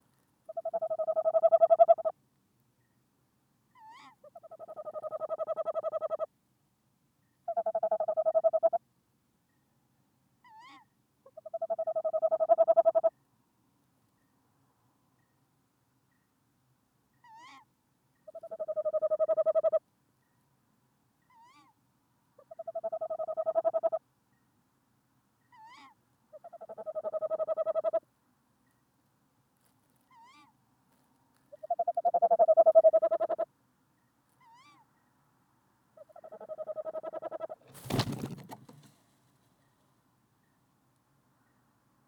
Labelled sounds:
Tawny Owl (Strix aluco)
- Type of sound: bubbling, call
- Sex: male
- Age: adult
- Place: near Hessay, York, England, United Kingdom
- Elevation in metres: 20
- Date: 2021-03-07 19:00
- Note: bubbling call in nest cavity in hollow tree, very close, mic <20cm from bird; probably male, with female ke-wick call outside. Unprocessed